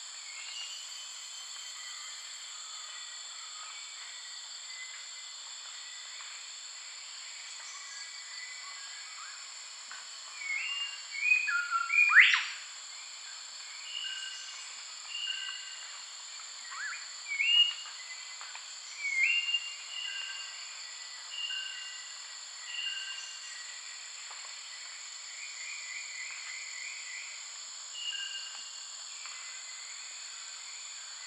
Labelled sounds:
Mangrove Whistler (Pachycephala cinerea)
- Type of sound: song